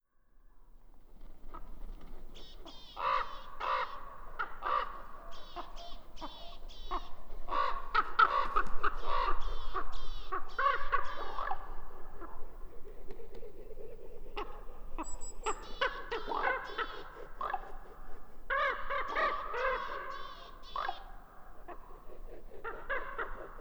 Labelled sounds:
Northern Raven (Corvus corax)
- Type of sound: call, flight call, wing beats
- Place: Sjulsmark, Västerbottens län, Sweden
- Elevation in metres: 90
- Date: 2018-12-06 08:00